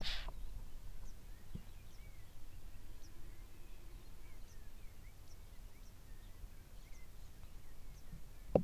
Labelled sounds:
Common Snipe (Gallinago gallinago)
- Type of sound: drumming, Sexual-call
- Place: Pico Gaspar, Angra do Heroísmo, Azores, Portugal
- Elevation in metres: 550
- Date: 2023-06-22 19:11